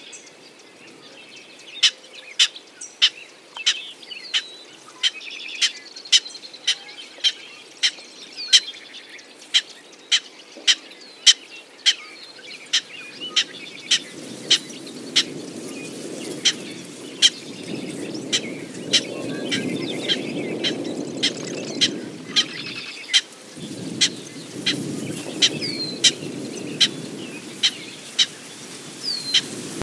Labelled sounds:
Clapper Rail (Rallus crepitans)
- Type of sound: call